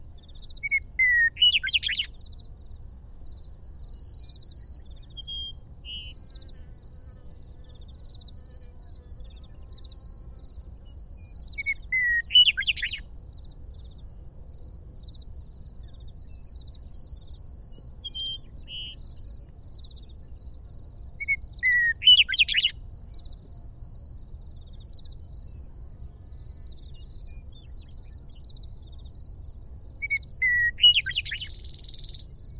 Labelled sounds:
Western Meadowlark (Sturnella neglecta)
- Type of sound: song
- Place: San Rafael, Nuevo León, Mexico
- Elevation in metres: 1900
- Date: 2017-05-17 10:00
- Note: wildtronics mono amplified D05. audacity amplified